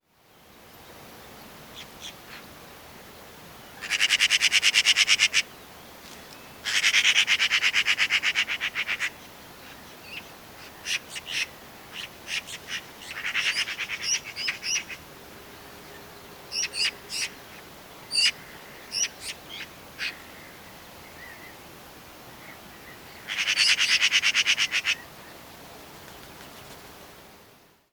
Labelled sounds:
Eurasian Magpie (Pica pica)
- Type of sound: call
- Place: Marjal dels Moros (Sagunt), Valencia, Comunidad Valenciana, Spain
- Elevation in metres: 0
- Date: 2020-06-11 06:26
- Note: Entorno de campos abandonados con árboles y arbustos aislados, en el perímetro del marjal